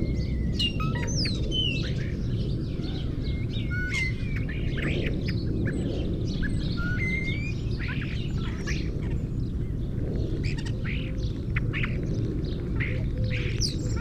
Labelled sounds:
Common Starling (Sturnus vulgaris)